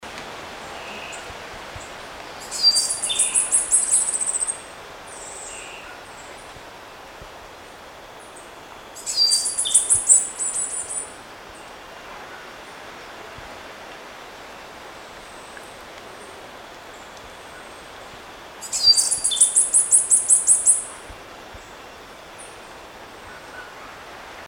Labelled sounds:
Slate-colored Seedeater (Sporophila schistacea)
- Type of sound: song
- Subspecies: schistacea
- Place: Altos del Torreón, Altos de Cerro Azul, Panama
- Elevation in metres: 800
- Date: 2014-02-02 15:30
- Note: Impossible to know if background chittering is this species or Yellow-faced Grassquit or both (both present)